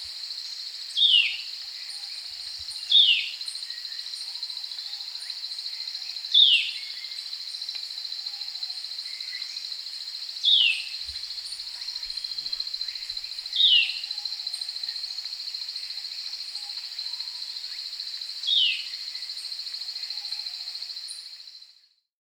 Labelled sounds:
White-winged Shrike-Tanager (Lanio versicolor)
- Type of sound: call